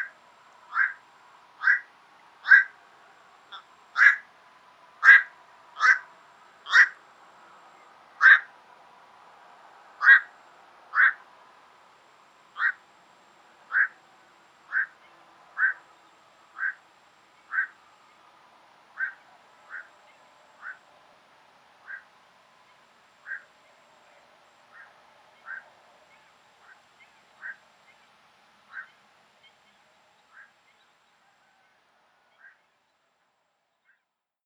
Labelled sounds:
Black-crowned Night Heron (Nycticorax nycticorax)
- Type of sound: flight call